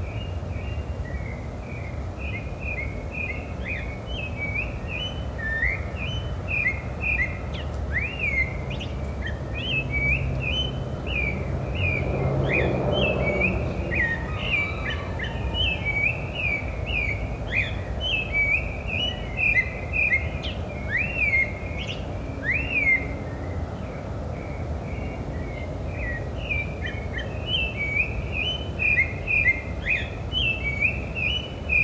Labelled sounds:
Rufous-bellied Thrush (Turdus rufiventris)
- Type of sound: song